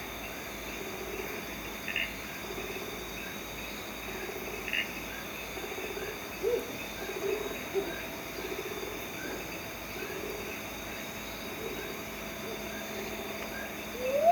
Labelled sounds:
African Wood Owl (Strix woodfordii)